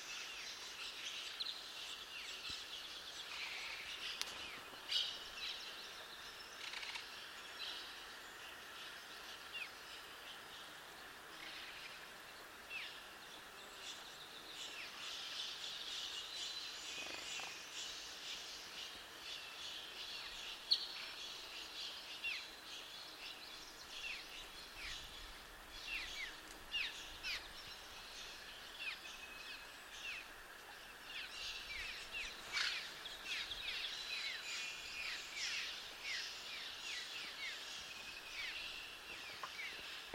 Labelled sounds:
American Cliff Swallow (Petrochelidon pyrrhonota)